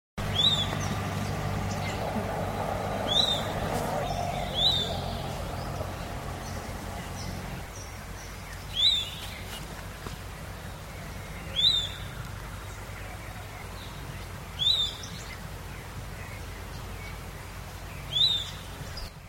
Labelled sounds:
Piratic Flycatcher (Legatus leucophaius)
- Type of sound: call
- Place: Cerro Guanacaure, Dept. of Choluteca, Honduras
- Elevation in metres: 850
- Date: 2019-05-06 12:00